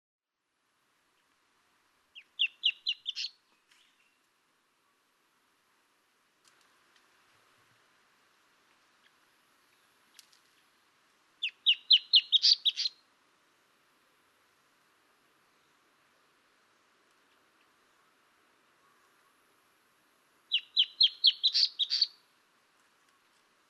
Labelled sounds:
East Andean Antbird (Drymophila caudata)
- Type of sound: song
- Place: El Encanto Lodge, Palestina, Huila, Colombia
- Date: 2021-11-15 15:00